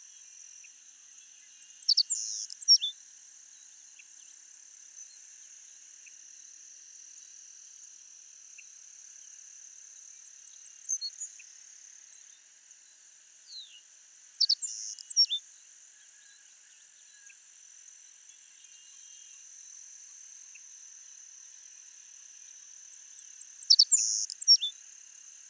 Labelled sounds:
Savannah Sparrow (Passerculus sandwichensis)
- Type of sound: song
- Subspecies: brunnescens
- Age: adult
- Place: Parque Estatal Sierra Morelos, Toluca de Lerdo, Toluca, Estado de México, Mexico
- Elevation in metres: 2700
- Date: 2021-08-19 09:30